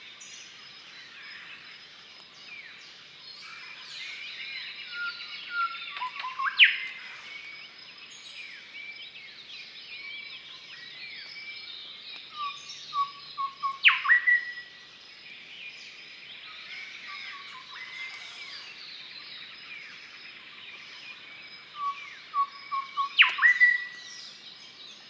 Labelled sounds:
Rufous Shrikethrush (Colluricincla rufogaster)
- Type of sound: song